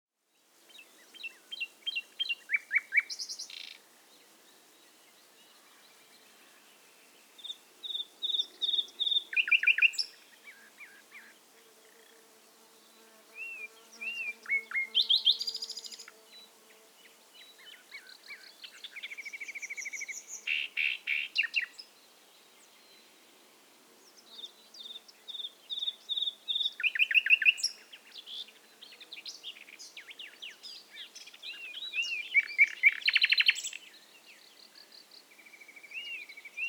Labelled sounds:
Common Nightingale (Luscinia megarhynchos)
- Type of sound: song
- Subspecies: africana
- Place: Darkesh, Maneh Va Samalqan, North Khorasan Province, Iran
- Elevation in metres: 1200
- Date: 2022-04-29 10:35